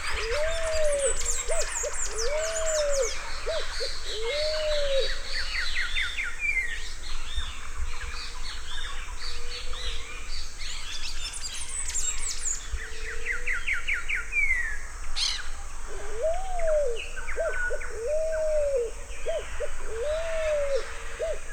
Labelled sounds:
Pale-vented Pigeon (Patagioenas cayennensis)
- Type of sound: song